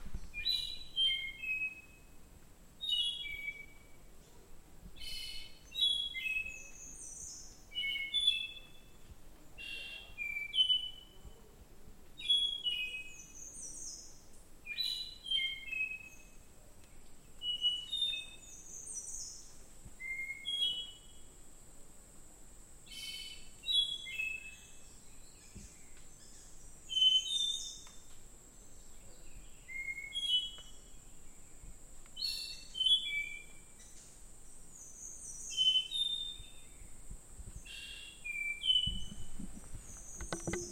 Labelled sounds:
Speckled Nightingale-Thrush (Catharus maculatus)
- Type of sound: song
- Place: Cachipay, Santa María, Boyacá, Colombia
- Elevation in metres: 850
- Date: 2018-06-16 05:30